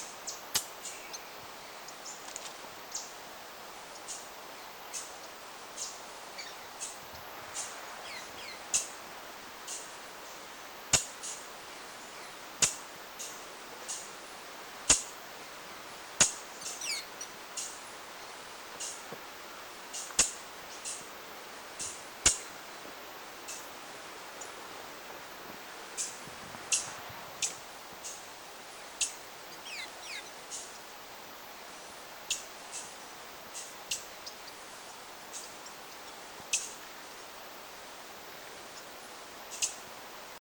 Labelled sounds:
Orange-billed Sparrow (Arremon aurantiirostris)
- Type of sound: call